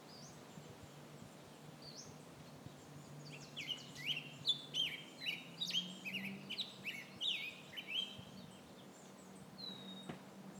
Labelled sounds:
Black-headed Grosbeak (Pheucticus melanocephalus)
- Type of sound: song
- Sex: male
- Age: adult
- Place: San Anselmo, Marin County, California, United States
- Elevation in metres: 100
- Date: 2020-05-25 10:00